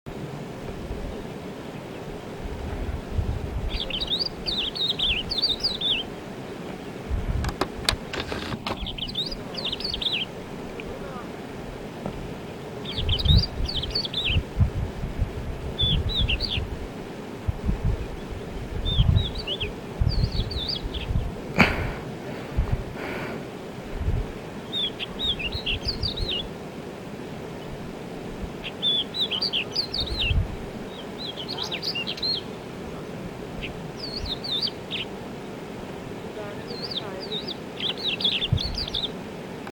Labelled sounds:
Malabar Lark (Galerida malabarica)
- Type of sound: call, song
- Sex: male
- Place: Lonavala, Pune, Maharashtra, India
- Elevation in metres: 600
- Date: 2013-08-13 14:00